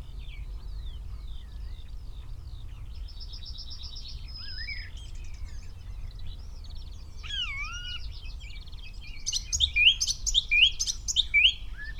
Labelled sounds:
Song Thrush (Turdus philomelos)
- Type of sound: song